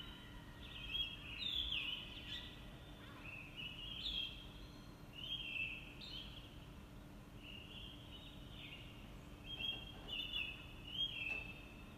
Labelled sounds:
Austral Thrush (Turdus falcklandii)